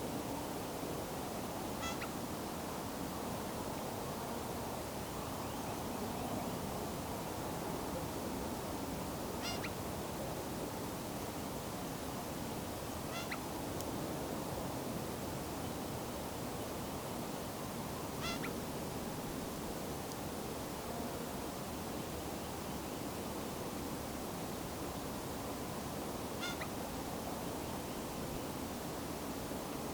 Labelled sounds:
Eurasian Jay (Garrulus glandarius)
- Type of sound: song